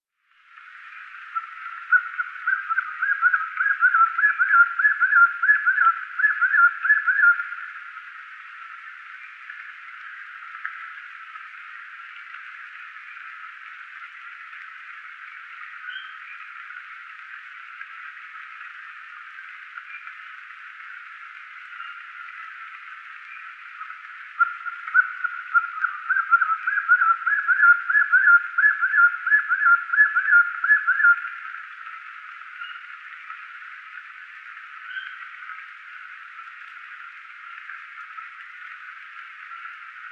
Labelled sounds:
Lyre-tailed Nightjar (Uropsalis lyra)
- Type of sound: song
- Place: Manu Andean Slope, Cuzco, Peru
- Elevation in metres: 1000
- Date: 2009-07-30 18:00
- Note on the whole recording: ID certainty 100%. (Archiv. tape 547 side A track 64 seq. A)